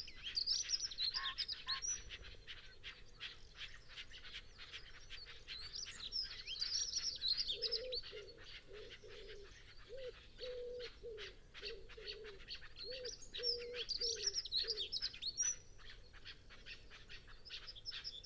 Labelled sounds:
Red-legged Partridge (Alectoris rufa)
- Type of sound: call